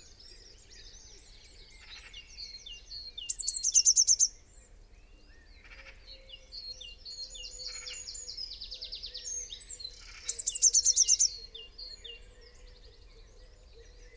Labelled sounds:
Eurasian Blue Tit (Cyanistes caeruleus)
- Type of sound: call